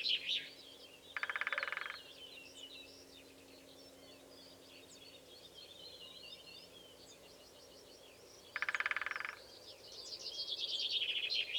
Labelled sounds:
Great Spotted Woodpecker (Dendrocopos major)